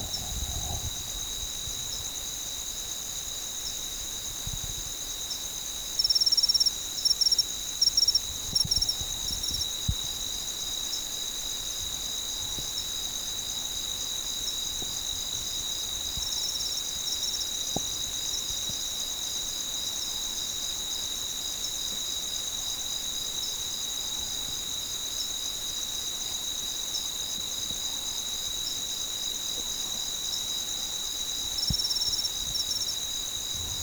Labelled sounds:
Ectatoderus guichardi
- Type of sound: calling song